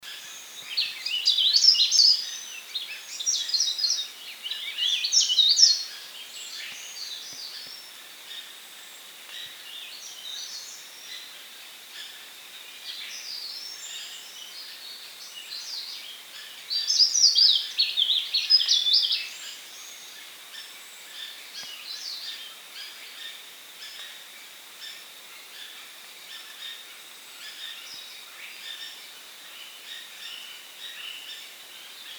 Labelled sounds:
Lompobattang Leaf Warbler (Phylloscopus sarasinorum)
- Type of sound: song
- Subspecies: nesophilus
- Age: adult, uncertain
- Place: Wolo, Kolaka Regency, South East Sulawesi, Indonesia
- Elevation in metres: 1890
- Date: 2018-09-18 07:18